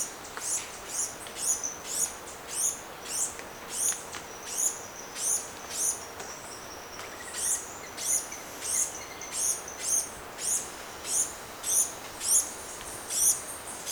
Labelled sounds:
Yellow-throated Bush Tanager (Chlorospingus flavigularis)
- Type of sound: call
- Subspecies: marginatus
- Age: juvenile
- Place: Reserva Natural río Ñambí, Vereda el Barro, Altaquer, Barbacoas, Nariño., Colombia
- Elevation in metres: 1100
- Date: 2014-02-01 09:23
- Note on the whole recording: Calls of a juvenile bird with two adults in mixed flock. Distance: 20 m to mic. ID accurancy: 100%. Habitat: Low montane rain forest. Code: NAMBI _1618. TASCAM DR 100 MKII with Sennheiser ME 66